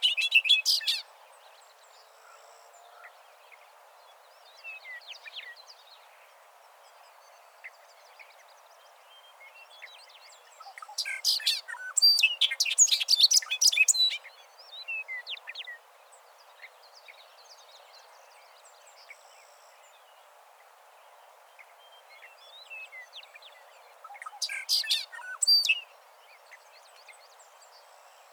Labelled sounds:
Bobolink (Dolichonyx oryzivorus)
- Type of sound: song